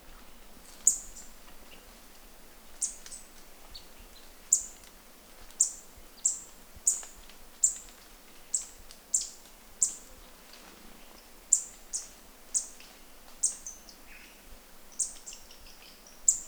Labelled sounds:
White-browed Foliage-gleaner (Anabacerthia amaurotis)
- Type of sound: call
- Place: Fazenda Maravilha, São Paulo-SP, Brazil
- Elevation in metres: 800
- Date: 2021-05-05 09:00